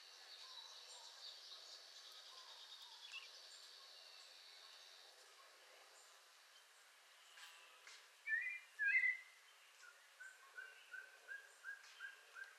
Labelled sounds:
Rufous-backed Thrush (Turdus rufopalliatus)
- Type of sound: song